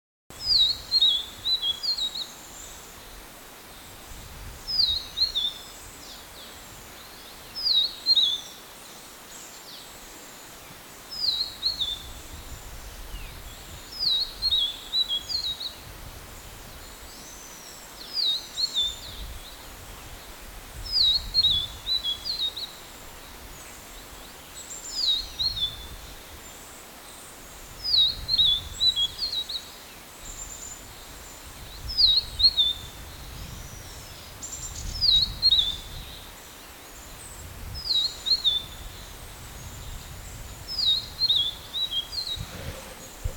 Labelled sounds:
Taiwan Vivid Niltava (Niltava vivida)
- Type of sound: song
- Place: Xiangyang Campground, Taitung County, Taiwan
- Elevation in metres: 2300
- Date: 2022-06-23 05:30